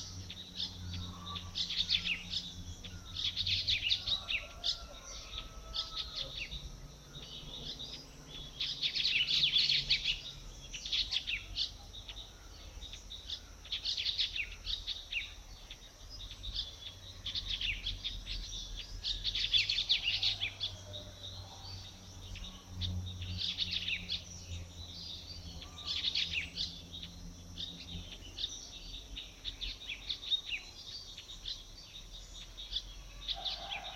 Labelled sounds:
Ashy Drongo (Dicrurus leucophaeus)
- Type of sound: call